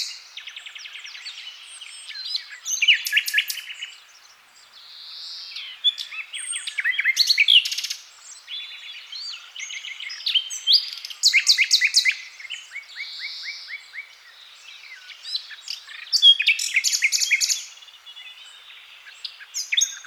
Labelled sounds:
Common Nightingale (Luscinia megarhynchos)
- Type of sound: song